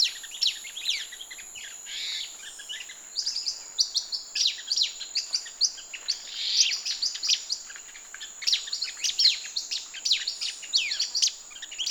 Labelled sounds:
Dot-winged Antwren (Microrhopias quixensis)
- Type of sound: call